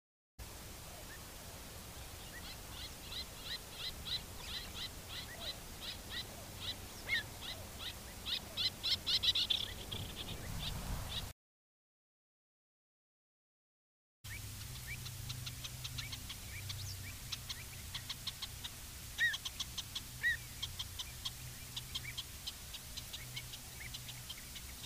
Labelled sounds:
Little Tern (Sternula albifrons)
- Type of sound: call, flight call
- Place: salinas de bonanza, sanlúcar de barrameda, cádiz, andalucía, Spain
- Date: 2016-06-18